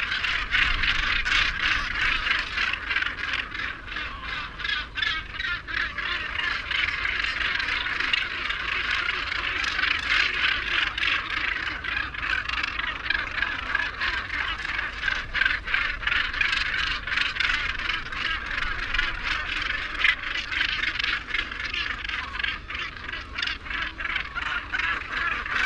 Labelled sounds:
Northern Gannet (Morus bassanus)